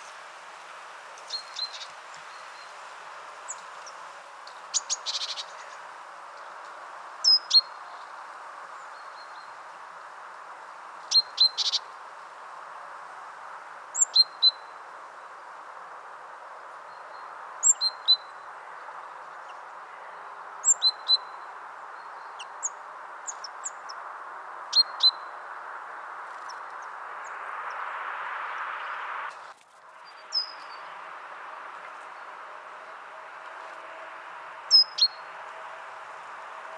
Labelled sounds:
Great Tit (Parus major)
- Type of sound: call